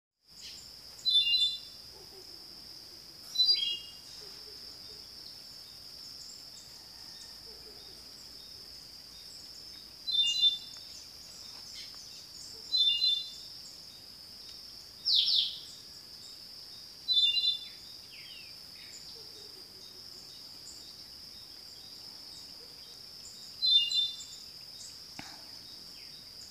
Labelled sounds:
Andean Solitaire (Myadestes ralloides)
- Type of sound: song
- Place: Popayán, Cauca, Colombia
- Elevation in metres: 1700
- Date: 2017-03-04 08:30